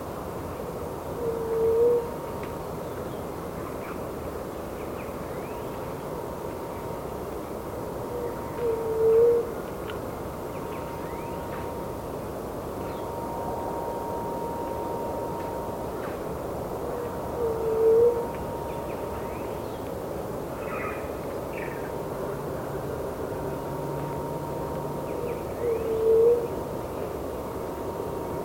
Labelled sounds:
White-tipped Dove (Leptotila verreauxi)
- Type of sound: song
- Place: Santuario Bosque de Niebla, Mexico
- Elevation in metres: 1400
- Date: 2009-04-14 08:00
- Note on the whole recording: Understory of second growth forest. Code: PTO7SA2811Leptotilaverreauxi0236